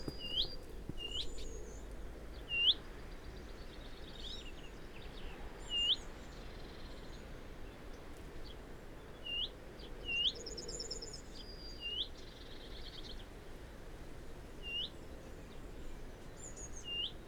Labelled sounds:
Willow Warbler (Phylloscopus trochilus)
- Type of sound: call
- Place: Ryedale District (near West Lutton), North Yorkshire, England, United Kingdom
- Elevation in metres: 100
- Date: 2016-07-01 06:22